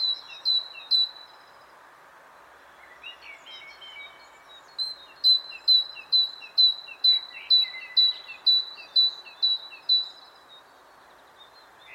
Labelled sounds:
Great Tit (Parus major)